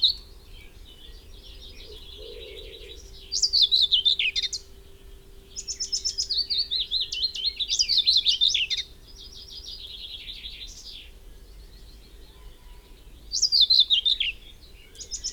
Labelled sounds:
Common Whitethroat (Curruca communis)
- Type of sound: song